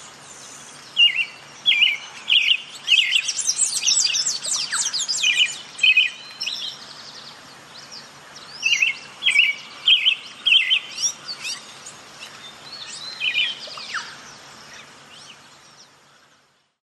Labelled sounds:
Palm Tanager (Thraupis palmarum)
- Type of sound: song